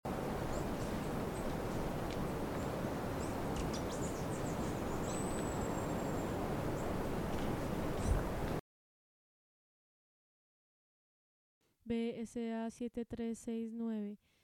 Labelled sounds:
Barred Fruiteater (Pipreola arcuata)
- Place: La Cristalina, Colombia
- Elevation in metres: 3300
- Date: 2002-02-19